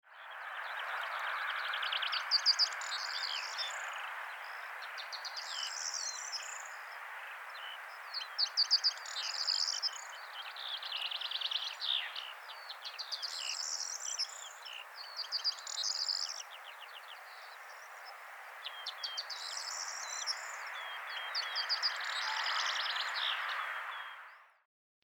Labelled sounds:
Corn Bunting (Emberiza calandra)
- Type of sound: song, two males
- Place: Gmina Iłowo-Osada (near Iłowo-Osada), działdowski, warmińsko-mazurskie, Poland
- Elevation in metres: 160
- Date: 2015-04-22 12:00